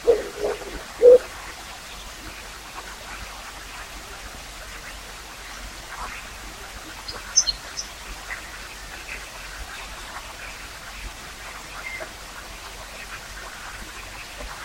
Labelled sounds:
Common Wood Pigeon (Columba palumbus)
- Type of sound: song